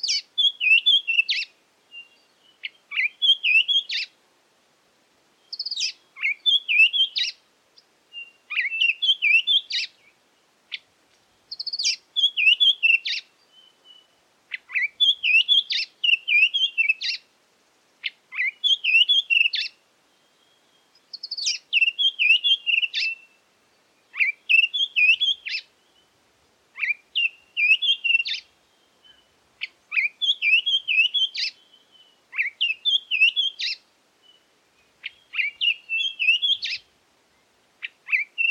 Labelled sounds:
White-browed Scrub Robin (Cercotrichas leucophrys)
- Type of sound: song